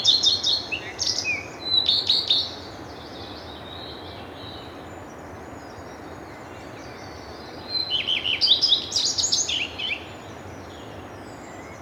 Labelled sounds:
Common Redstart (Phoenicurus phoenicurus)
- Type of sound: song